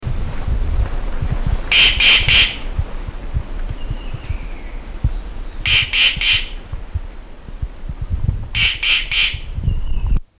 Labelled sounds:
Inca Jay (Cyanocorax yncas)
- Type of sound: song
- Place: Yanayacu, Cosanga, Ecuador
- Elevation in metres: 2100
- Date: 2005-02-26